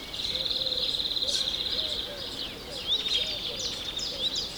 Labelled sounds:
European Greenfinch (Chloris chloris)
- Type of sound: call
- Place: Gedser, Danmarksgade, Denmark
- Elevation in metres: 8
- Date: 2017-05-23 05:28